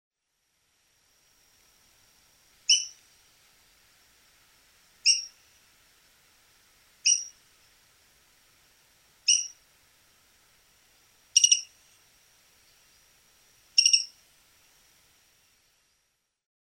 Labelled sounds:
Drab-breasted Bamboo Tyrant (Hemitriccus diops)
- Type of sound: call
- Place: Reserva Uruguai (Rio Uruzu), Misiones, Argentina
- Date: 2003-03-20